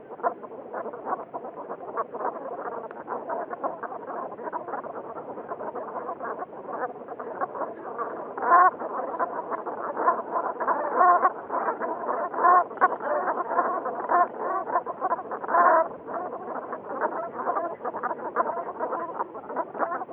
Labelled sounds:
Brant Goose (Branta bernicla)